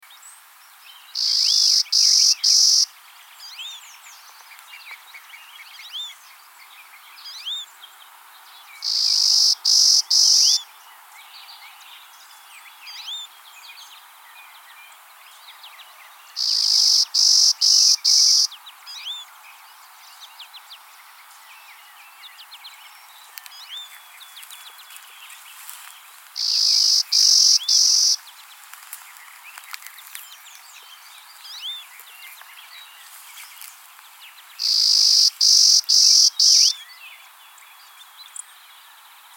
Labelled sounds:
Clay-colored Sparrow (Spizella pallida)
- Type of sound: song
- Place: Grey Cloud Dunes SNA, Washington, Minnesota, United States
- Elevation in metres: 220
- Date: 2012-06-01 06:30
- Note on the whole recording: Natural song from small tree on a grassy hilltop. Seen. Same individual as XC102963